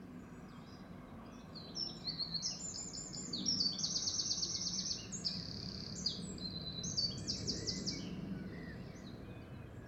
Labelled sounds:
Eurasian Wren (Troglodytes troglodytes)
- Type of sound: song
- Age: adult
- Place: Kreisfreie Stadt Kaiserslautern (near Kaiserslautern), Rheinland-Pfalz, Germany
- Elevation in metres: 280
- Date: 2021-04-13 16:00